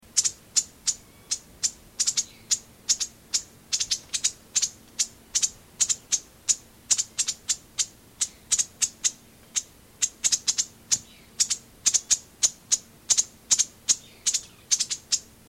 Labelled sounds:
Cabanis's Wren (Cantorchilus modestus)
- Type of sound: call
- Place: Cañon del Sumidero, Chiapas, Mexico
- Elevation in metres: 1290
- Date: 2005-12-19 8:15
- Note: At about Km 16